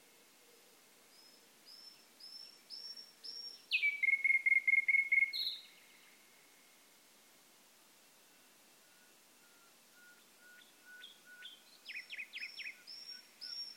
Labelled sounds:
Common Nightingale (Luscinia megarhynchos)
- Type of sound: song